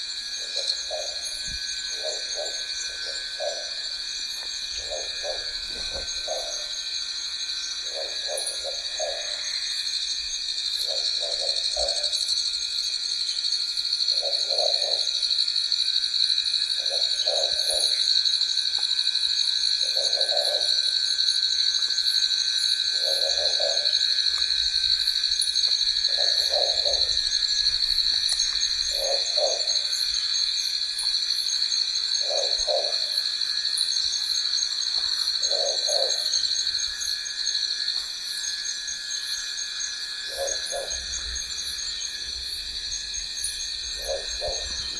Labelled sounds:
Halmahera Boobook (Ninox hypogramma)
- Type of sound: call
- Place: Buli Road, East Halmahera, North Maluku, Indonesia
- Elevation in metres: 550
- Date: 2014-09-19 19:00